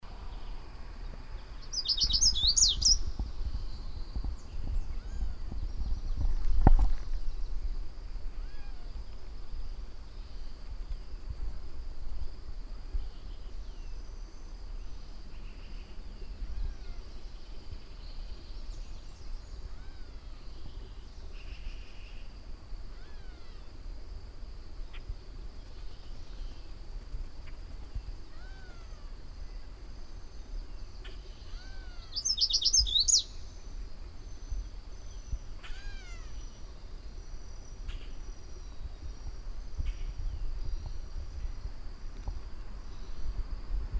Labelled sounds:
Lazuli Bunting (Passerina amoena)
- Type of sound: song
- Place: LCR 38E near Horsetooth MP, Fort Collins, Larimer Cty, Colorado, United States
- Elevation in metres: 1700
- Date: 2015-06-04 06:55